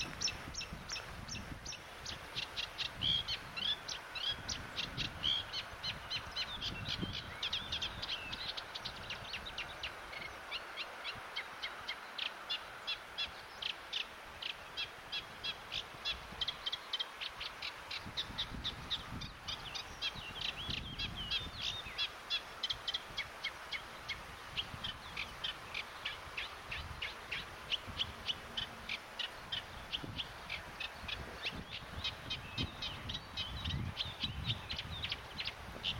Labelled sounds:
Eurasian Reed Warbler (Acrocephalus scirpaceus)
- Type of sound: song